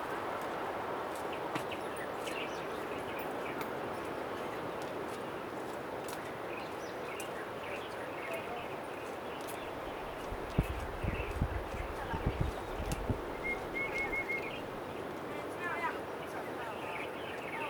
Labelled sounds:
Rufous-capped Babbler (Cyanoderma ruficeps)
- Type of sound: song